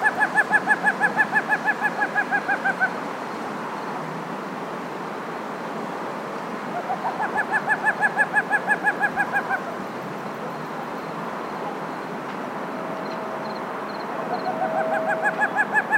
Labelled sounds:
Koepcke's Screech Owl (Megascops koepckeae)
- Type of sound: song